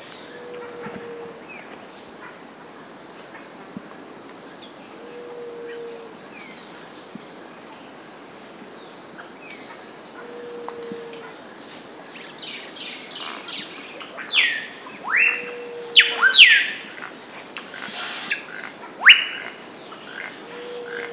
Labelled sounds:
Melodious Blackbird (Dives dives)
- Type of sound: song